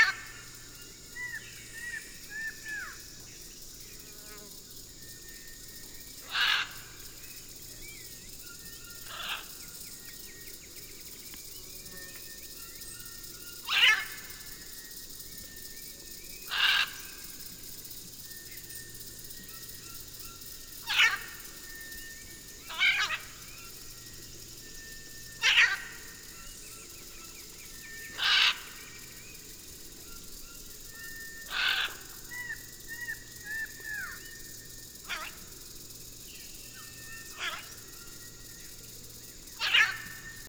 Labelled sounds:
Scarlet Macaw (Ara macao)
- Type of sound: call